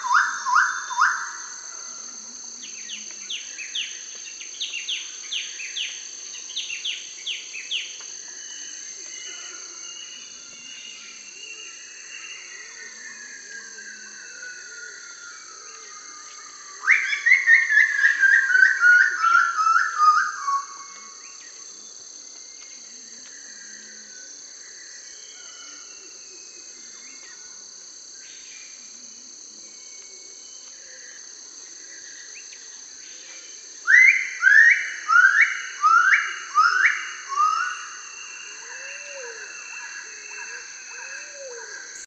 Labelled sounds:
Pale-billed Sicklebill (Drepanornis bruijnii)
- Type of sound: song